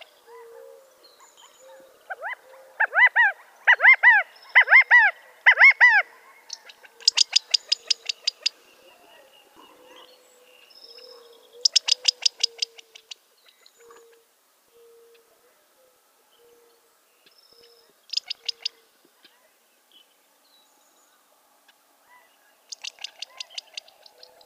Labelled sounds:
California Quail (Callipepla californica)